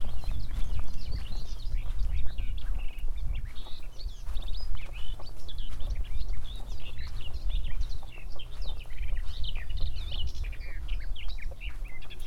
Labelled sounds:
Garden Warbler (Sylvia borin)
- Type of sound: song
- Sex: male
- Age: adult
- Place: Thursley Common NNR, United Kingdom
- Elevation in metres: 60
- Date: 2020-05-21 10:56
- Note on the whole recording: Recorded using Tascam DR-05x at Thursley NNR